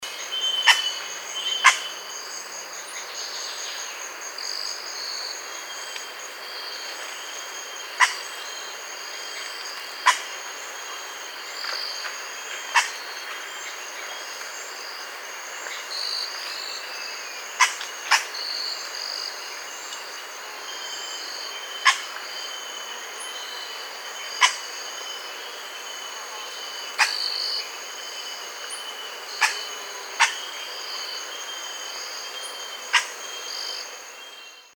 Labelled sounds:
Peruvian Recurvebill (Syndactyla ucayalae)
- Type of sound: call
- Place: Serra dos Carajás. Grota Funda road, Brazil
- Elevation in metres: 240
- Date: 2005-10-28 10:23
- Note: Terra firme forest edge